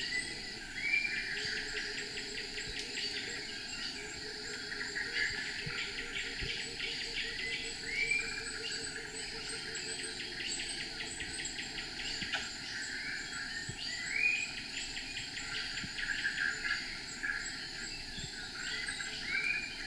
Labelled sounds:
Tanzanian Illadopsis (Illadopsis distans)
- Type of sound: song